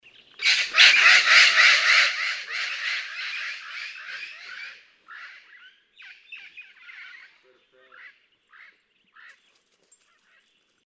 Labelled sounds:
Lilac-crowned Amazon (Amazona finschi)
- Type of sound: call
- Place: Arroyo La Aduana, Álamos, Sonora, Mexico
- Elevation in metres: 600
- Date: 2016-03-20 10:41